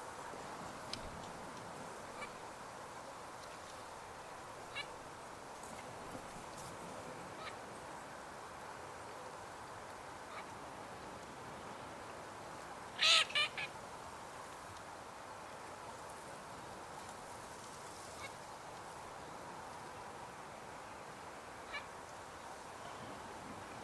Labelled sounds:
Eurasian Teal (Anas crecca)
- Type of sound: call